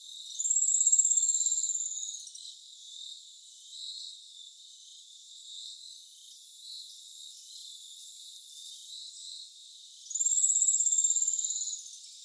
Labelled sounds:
Greyish Piculet (Picumnus granadensis)
- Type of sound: song
- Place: Km 3 via Bolombolo - Concordia, Cauca Valley, Antioquia, Colombia
- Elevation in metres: 650
- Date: 2017-01-09 15:30